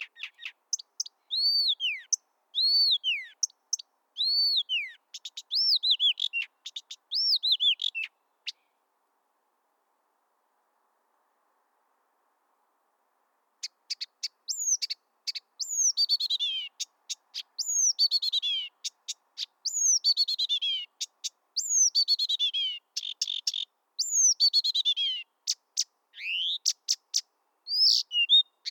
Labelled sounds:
Blyth's Reed Warbler (Acrocephalus dumetorum)
- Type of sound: song